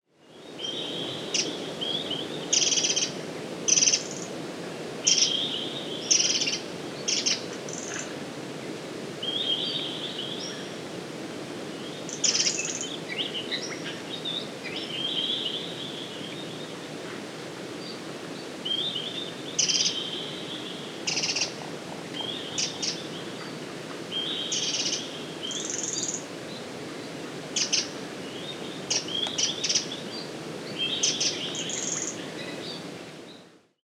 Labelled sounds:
Eurasian Wren (Troglodytes troglodytes)
- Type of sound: call
- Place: near Mangengoth, Helambu region, Nepal
- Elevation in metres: 3300
- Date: 2023-03-08 08:30